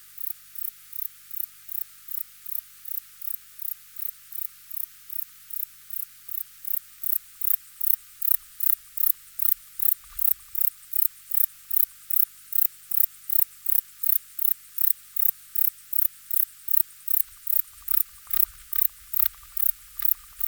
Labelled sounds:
Platycleis sabulosa
- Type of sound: calling song
- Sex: male
- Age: adult
- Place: Cap Romarin bei Port-de-Nouvelle bei Sigean, France
- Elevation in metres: 10
- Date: 1980-09-23 10:30
- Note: Filename: plsa8003.wav; tape no.: U20/80g; nachbestimmen! oder anderes Tier aus dieser Population